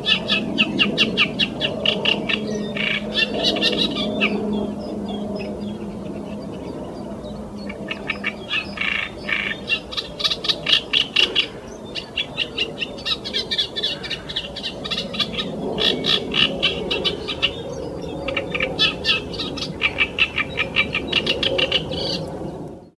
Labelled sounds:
Great Reed Warbler (Acrocephalus arundinaceus)
- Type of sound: song